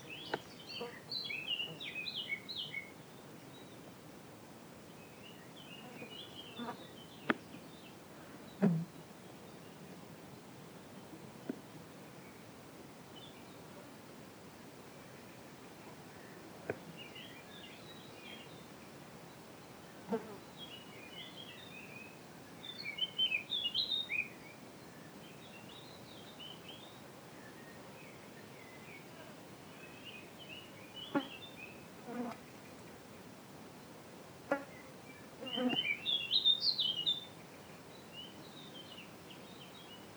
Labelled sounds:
Eurasian Blackcap (Sylvia atricapilla)